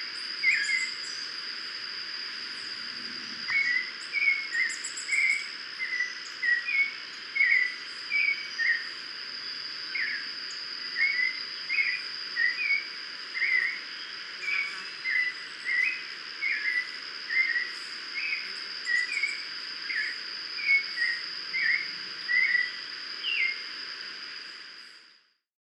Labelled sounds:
Pale-vented Thrush (Turdus obsoletus)
- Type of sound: song